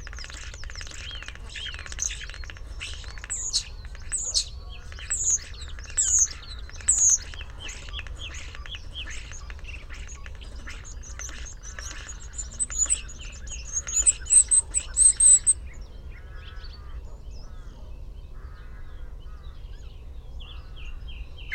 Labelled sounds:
Common Starling (Sturnus vulgaris)
- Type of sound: song